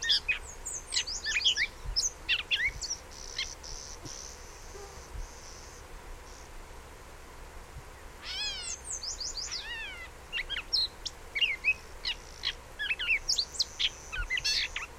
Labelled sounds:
Grey Catbird (Dumetella carolinensis)
- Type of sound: song